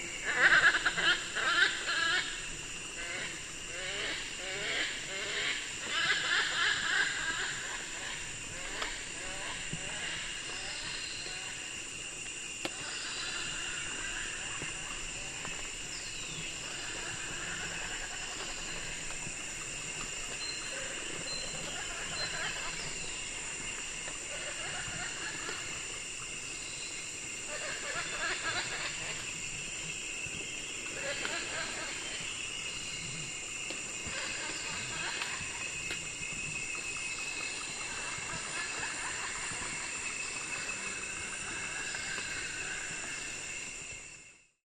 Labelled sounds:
Piping Hornbill (Bycanistes fistulator)